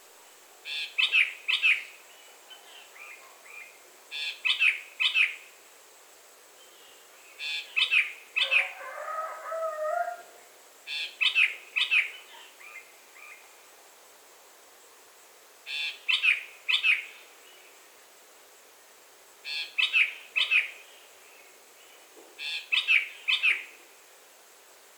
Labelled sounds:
Fork-tailed Drongo (Dicrurus adsimilis)
- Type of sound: song
- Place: Gede (near Watamu), Malindi, Kilifi County, Kenya
- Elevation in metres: 10
- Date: 2022-04-22 04:00